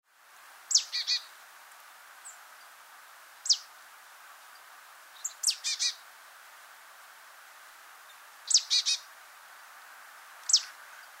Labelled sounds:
Marsh Tit (Poecile palustris)
- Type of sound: call
- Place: Vogelbos Z, Meijendel, Wassenaar, ZH, Netherlands
- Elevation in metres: 5
- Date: 2012-02-17 11:25
- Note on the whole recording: Part 2 of 2. Varous calls by a single foraging bird. Also see XC94900. [52.127, 4.330]